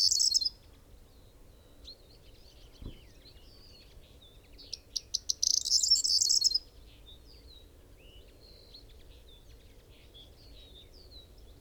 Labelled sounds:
Corn Bunting (Emberiza calandra)
- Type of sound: song